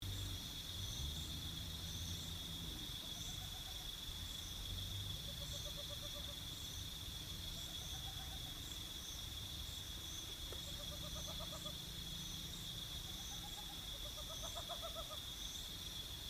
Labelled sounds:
Tropical Screech Owl (Megascops choliba)
- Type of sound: call, song
- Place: Sargento Cabral, Chaco, Argentina
- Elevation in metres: 80
- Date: 2016-11-18 21:00
- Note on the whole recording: About 15-20ft away up in a small patch of woods adjacent to a grassy farm yard. 2 birds vocalizing back and forth to each other, not sure if 2 males or a male and a female. The birds moved to different spots numerous times during recording. Possibly a territorial dispute. Amplified with Audacity